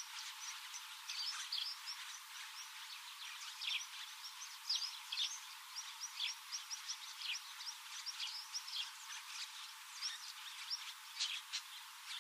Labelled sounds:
European Stonechat (Saxicola rubicola)